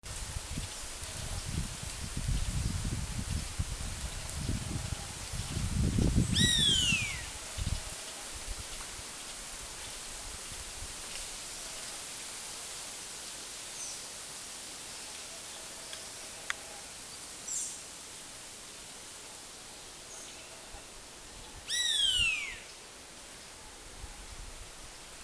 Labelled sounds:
Crane Hawk (Geranospiza caerulescens)
- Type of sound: call
- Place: San Isidro, Chinandega, Nicaragua
- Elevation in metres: 20
- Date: 2016-03-08 10:30
- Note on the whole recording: Resident at a farm. Can be easily seen some times